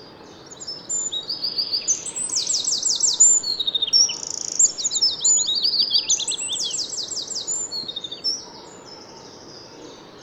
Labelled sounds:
Eurasian Wren (Troglodytes troglodytes)
- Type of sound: song